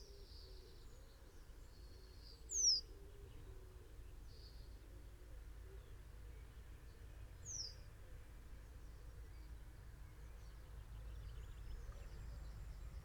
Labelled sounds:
Common Reed Bunting (Emberiza schoeniclus)
- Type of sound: call, song
- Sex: male
- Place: Ryedale District (near Helperthorpe), North Yorkshire, England, United Kingdom
- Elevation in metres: 80
- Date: 2014-04-29 07:02
- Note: Reed bunting call ... not filtered ... parabolic